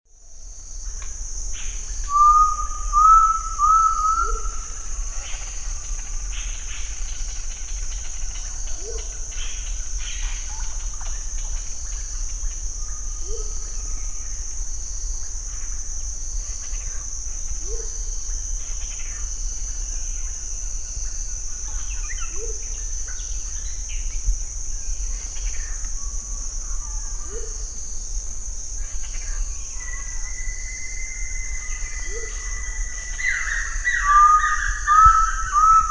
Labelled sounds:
Undulated Tinamou (Crypturellus undulatus)
- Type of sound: song
- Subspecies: undulatus
- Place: ARCC, Madre de Dios, Peru
- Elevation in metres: 150
- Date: 2009-07-29 15:50